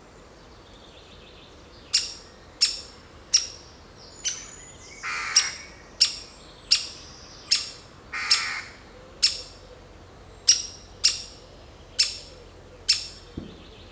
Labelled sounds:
Great Spotted Woodpecker (Dendrocopos major)